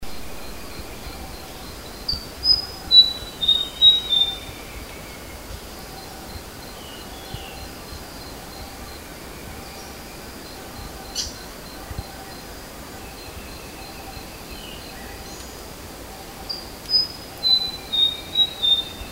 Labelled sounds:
White-throated Fantail (Rhipidura albicollis)
- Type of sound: song
- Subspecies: kinabalu
- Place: Rafflesia Information Centre, Crocker Range, Sabah, Borneo, Malaysia
- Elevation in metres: 1300
- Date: 2009-08-13 08:30
- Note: Right next to the road at the center